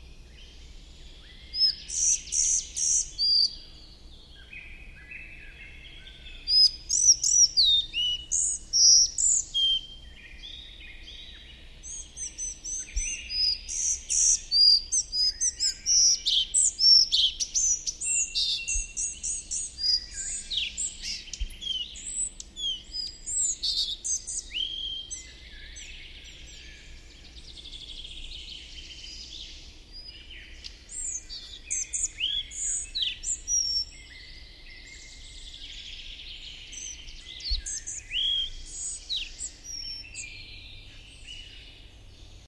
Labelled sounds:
Collared Flycatcher (Ficedula albicollis)
- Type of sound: song